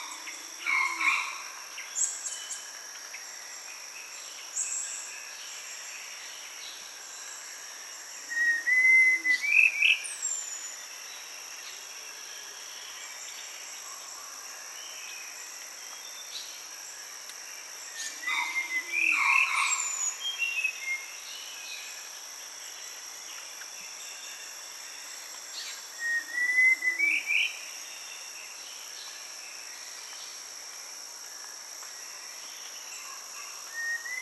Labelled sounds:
Spot-winged Thrush (Geokichla spiloptera)